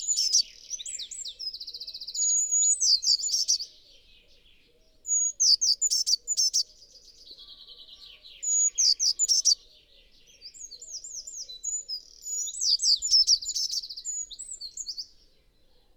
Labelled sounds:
Eurasian Blue Tit (Cyanistes caeruleus)
- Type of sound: call